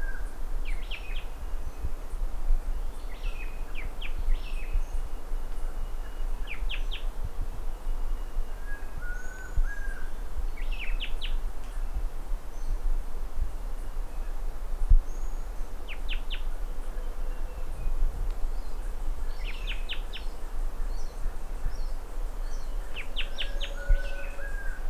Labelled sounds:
Rufous-breasted Antpitta (Grallaricula leymebambae)
- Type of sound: call